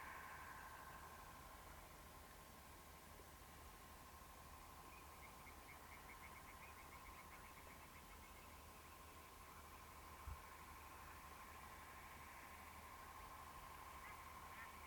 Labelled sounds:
Spotted Crake (Porzana porzana)
- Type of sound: song